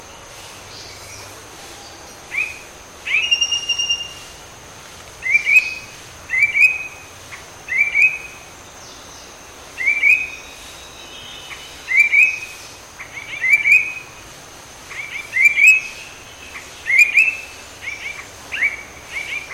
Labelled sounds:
Yellow-browed Bulbul (Acritillas indica)
- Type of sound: call, song
- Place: Kandy, Sri Lanka
- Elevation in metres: 600
- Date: 2014-12-11 10:00